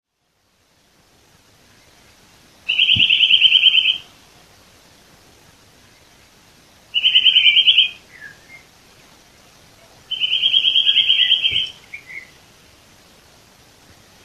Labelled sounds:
Eurasian Nuthatch (Sitta europaea)
- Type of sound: song
- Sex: male
- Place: Belchovi nivi, Strelcha, Pazardzhik Province, Bulgaria
- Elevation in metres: 650
- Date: 2016-03-03 17:26